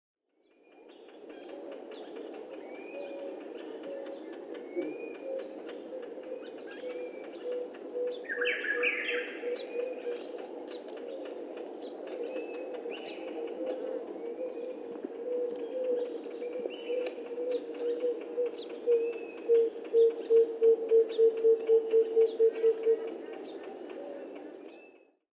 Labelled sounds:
Blue-spotted Wood Dove (Turtur afer)
- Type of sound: song
- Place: Bishangari area, Lake Langano, Ethiopia
- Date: 2015-12-08 11:00